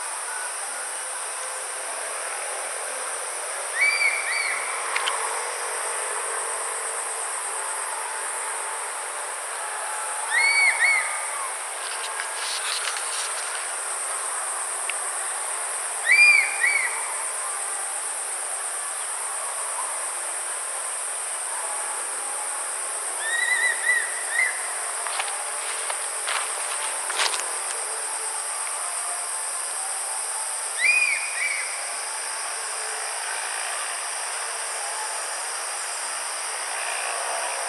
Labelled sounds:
Crested Serpent Eagle (Spilornis cheela)
- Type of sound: flight call